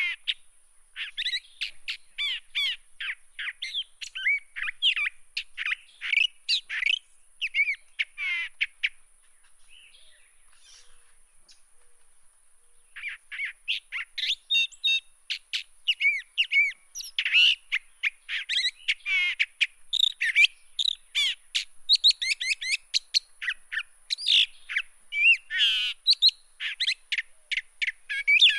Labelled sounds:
Long-billed Thrasher (Toxostoma longirostre)
- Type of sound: song